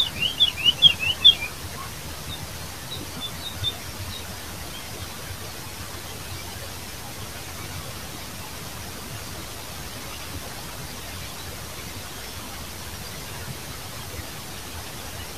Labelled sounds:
Woodlark (Lullula arborea)
- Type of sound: song